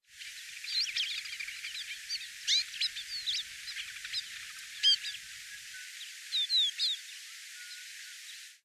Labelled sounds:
Black Siskin (Spinus atratus)
- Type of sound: call, song
- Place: Junin Lake, Junín, Peru
- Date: 2008-08-01 09:00
- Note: ID certainty 100%. (Archiv. tape 535 side A track 80 seq. B)